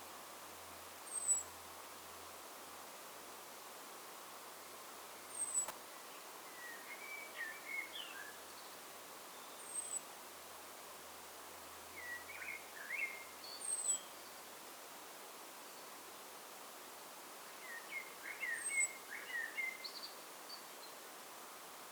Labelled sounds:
European Robin (Erithacus rubecula)
- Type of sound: call